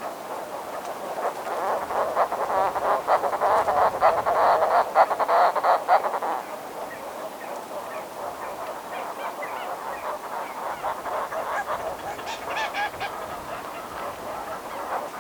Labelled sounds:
Broad-billed Prion (Pachyptila vittata)
- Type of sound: song